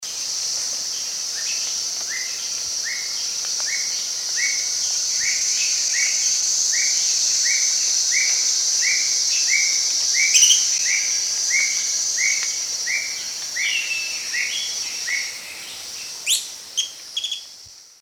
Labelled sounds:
Squirrel Cuckoo (Piaya cayana)
- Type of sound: song
- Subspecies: macroura
- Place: Itatiaia National Park. Rio Maromba trail, Brazil
- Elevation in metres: 1300
- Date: 1996-11-03 08:00
- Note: Trs Picos trail. Montane forest